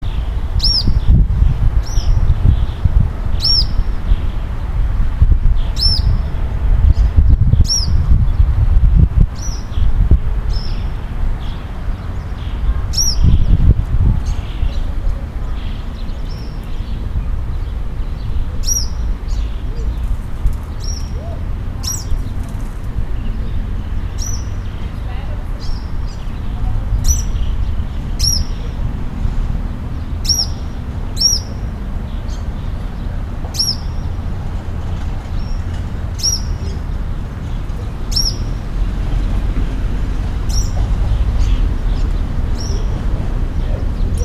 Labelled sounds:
Social Flycatcher (Myiozetetes similis)
- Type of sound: call
- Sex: female, male
- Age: adult
- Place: Mossoró, Mossoró, Rio Grande do Norte, Brazil
- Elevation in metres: 10
- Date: 2015-04-02 07:21